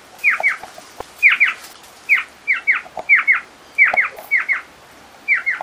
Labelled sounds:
Plain Antvireo (Dysithamnus mentalis)
- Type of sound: call
- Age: adult
- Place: Taquaral de Goiás, Taquaral de Goiás, Goiás, Brazil
- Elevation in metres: 750
- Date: 2022-05-26 16:05